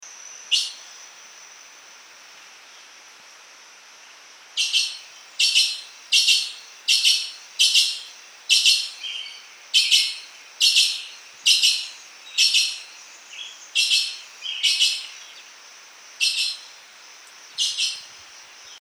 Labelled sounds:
Sri Lanka Blue Magpie (Urocissa ornata)
- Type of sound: call
- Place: Sinharaja NP, Ratnapura, Sri Lanka
- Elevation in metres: 500
- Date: 2014-12-14